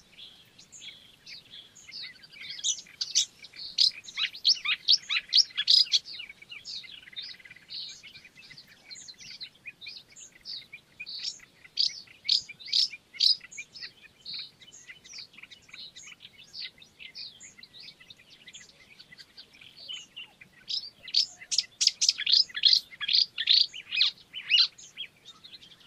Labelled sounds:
Marsh Warbler (Acrocephalus palustris)
- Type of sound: song